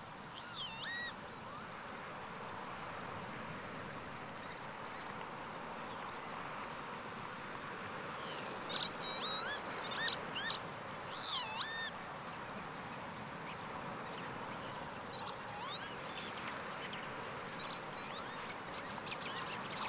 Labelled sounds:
Northern Lapwing (Vanellus vanellus)
- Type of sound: nocturnal flight call